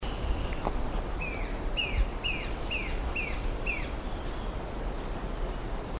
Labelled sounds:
Sibilant Sirystes (Sirystes sibilator)
- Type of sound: song
- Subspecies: sibilator
- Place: Parque Nacional Itatiaia (Hotel Simon), Rio de Janeiro, Brazil
- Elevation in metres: 1080
- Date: 2004-02-19